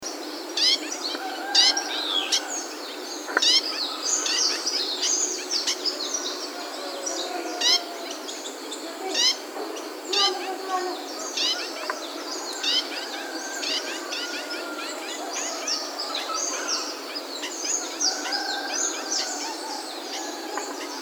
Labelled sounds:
Black-faced Munia (Lonchura molucca)
- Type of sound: call
- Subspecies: propinqua
- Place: Flores, near Labuanbajo, Indonesia
- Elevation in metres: 10
- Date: 2012-08-16 07:00
- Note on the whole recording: Several birds seen calling in hotel garden